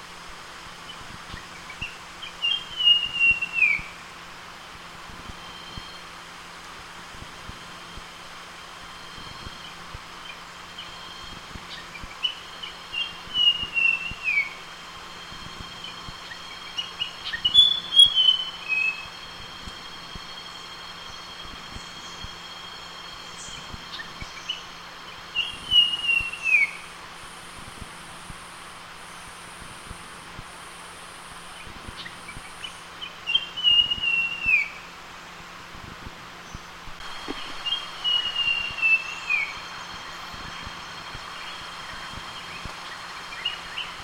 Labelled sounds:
Northern Fantail (Rhipidura rufiventris)